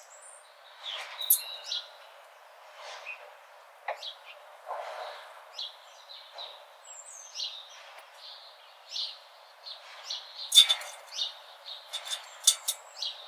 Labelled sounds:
House Sparrow (Passer domesticus)